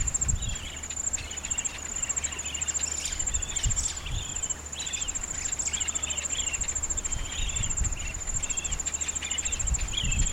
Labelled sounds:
White-throated Bee-eater (Merops albicollis)